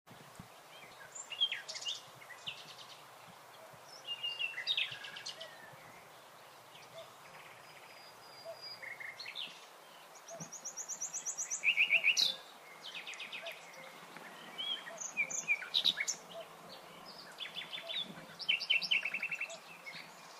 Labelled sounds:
Common Nightingale (Luscinia megarhynchos)
- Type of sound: song
- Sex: male
- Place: parque de las corchuelas, dos hermanas, sevilla, andalucía, Spain
- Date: 2015-05-04
- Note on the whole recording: Gran parque periurbano con varios arroyos, pinos, encinas, y mucho matorral sobre todo de lentisco